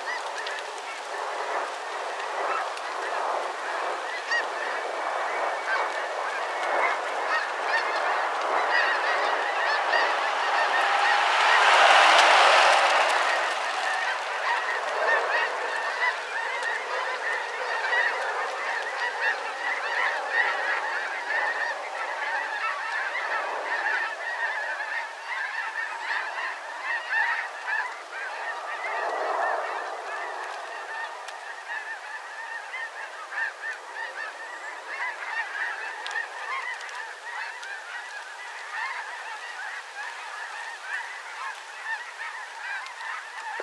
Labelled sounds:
Snow Goose (Anser caerulescens)
- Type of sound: call